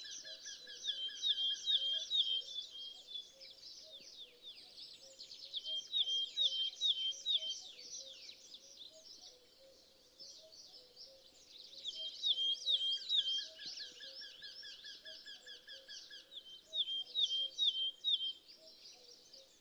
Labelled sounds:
Willow Tit (Poecile montanus)
- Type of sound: song